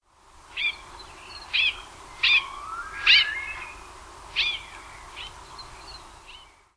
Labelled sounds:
Asian Crimson-winged Finch (Rhodopechys sanguineus)
- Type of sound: call
- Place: Demirkazık, Çamardı, Nigde, Turkey
- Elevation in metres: 1600
- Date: 2007-05-24 07:00